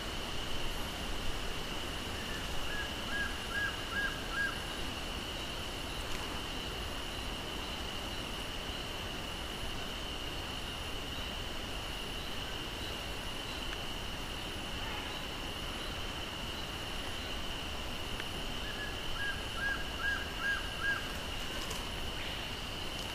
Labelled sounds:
Collared Trogon (Trogon collaris)
- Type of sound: song
- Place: Almeirim, Almeirim, Pará, Brazil
- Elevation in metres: 200
- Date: 2017-05-21 10:50